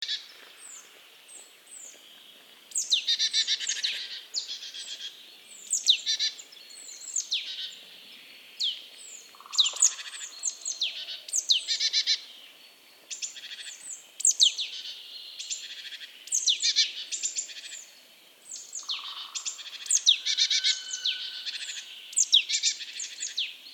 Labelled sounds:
Great Tit (Parus major)
- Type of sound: alarm call
- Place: Sopron, Sopron–Fertődi, Gyor-Moson-Sopron, Hungary
- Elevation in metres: 10
- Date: 2018-03-27 16:30